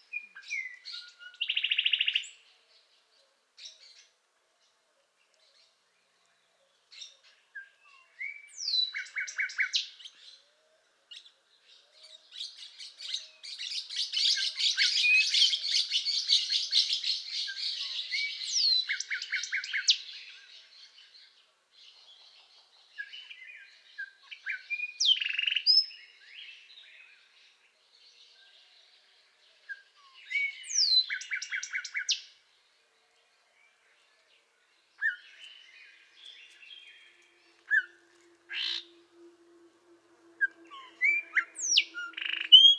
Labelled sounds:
Sinaloa Wren (Thryophilus sinaloa)